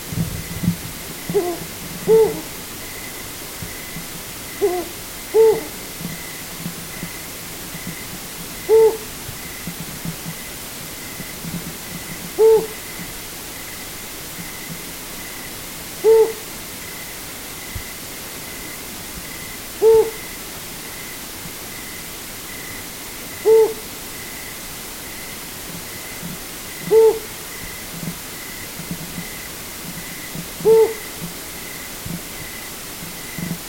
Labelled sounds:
Flammulated Owl (Psiloscops flammeolus)
- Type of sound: call